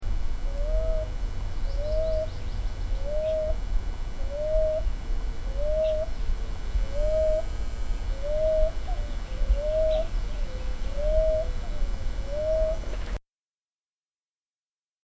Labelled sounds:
Common Ground Dove (Columbina passerina)
- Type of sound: song
- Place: Oaxaca, El Yagul Ruins, Mexico
- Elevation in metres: 1700
- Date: 2010-08-28
- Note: recording parasit